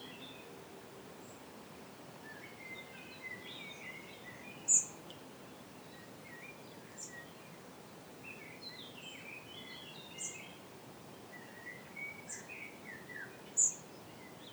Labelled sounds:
Spotted Flycatcher (Muscicapa striata)